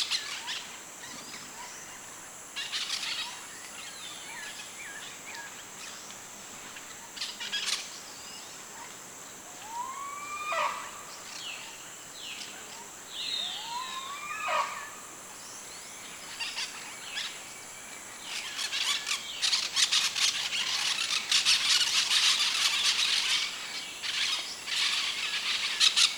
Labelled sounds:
Brown-throated Parakeet (Eupsittula pertinax)
- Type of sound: song